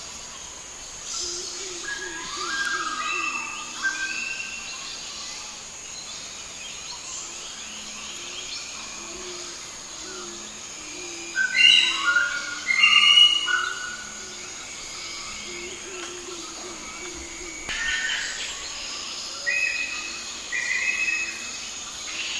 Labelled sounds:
Dusky Megapode (Megapodius freycinet)
- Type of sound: song
- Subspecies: quoyii
- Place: Weda, Central Halmahera, North Maluku, Indonesia
- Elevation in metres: 200
- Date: 2013-09-16 09:00